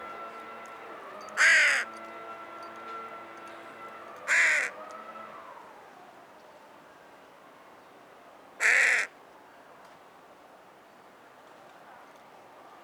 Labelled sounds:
Carrion Crow (Corvus corone)
- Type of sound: begging call
- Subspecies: corone
- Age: juvenile
- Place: Jardin des Plantes, Paris, Paris, Île-de-France, France
- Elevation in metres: 40
- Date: 2019-05-27 15:00
- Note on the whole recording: Ringed pullus G105 (~15 days old) begging from the ground in a public park (a picture of G105 in action. The baby was ringed after he fell from the nest, the morning of the recording. Recorded a few moments before XC477156 Background noises: back-up alarms, passers-by, children playing. The clickety sounds come from G105's rings (two Darvic plastic rings and a metal ring). Distance: 50cm-2m Equipment: Tascam DR-100mkIII + Sennheiser ME-66/K6 + Rycote Windjammer Edits: -6dB high-pass filter at 400Hz